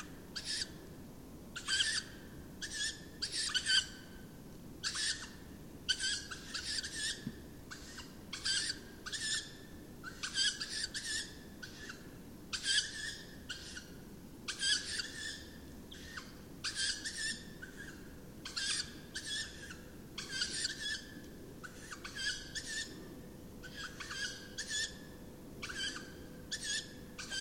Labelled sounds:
Tawny Owl (Strix aluco)
- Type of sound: begging call